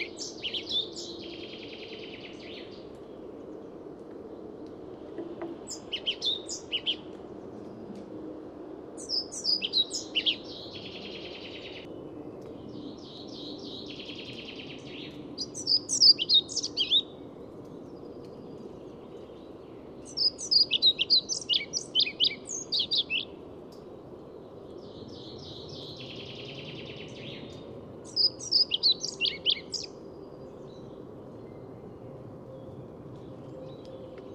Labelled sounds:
European Pied Flycatcher (Ficedula hypoleuca)
- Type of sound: song